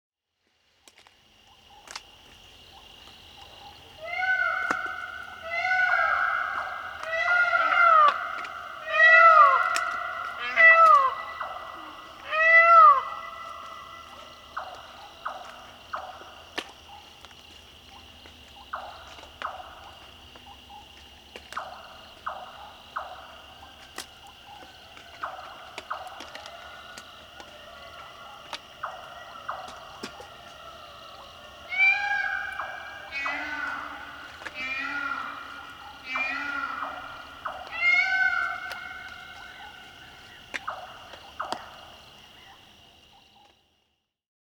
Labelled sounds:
Indian Peafowl (Pavo cristatus)
- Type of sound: song
- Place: Bardiya National Park, Bardiya, Lumbini Province, Nepal
- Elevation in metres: 170
- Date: 2023-02-26 04:30